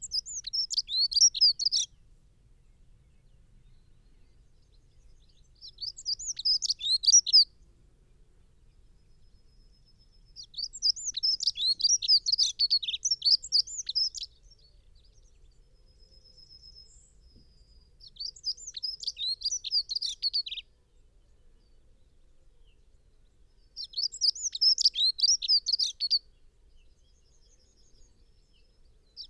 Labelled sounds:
Dunnock (Prunella modularis)
- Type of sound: song
- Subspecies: occidentalis
- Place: Ryedale District (near West Lutton), North Yorkshire, England, United Kingdom
- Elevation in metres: 90
- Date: 2018-07-15 06:21